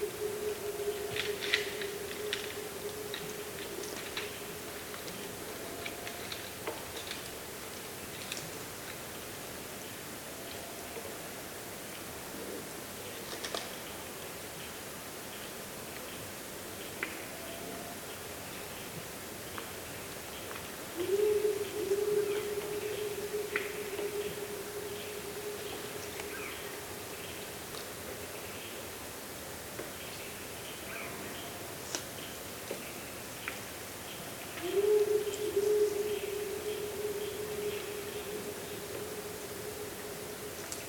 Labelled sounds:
Powerful Owl (Ninox strenua)
- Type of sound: song